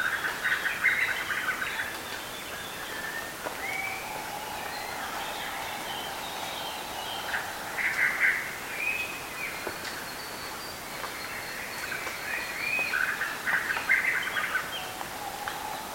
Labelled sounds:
Little Greenbul (Eurillas virens)
- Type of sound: song